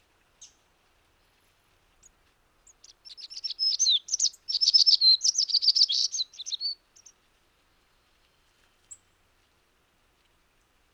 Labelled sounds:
Hermit Warbler (Setophaga occidentalis)
- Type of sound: song